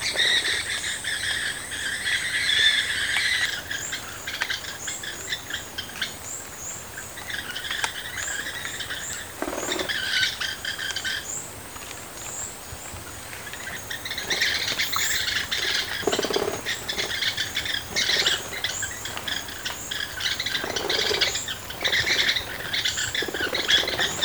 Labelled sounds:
Blue-fronted Parrotlet (Touit dilectissimus)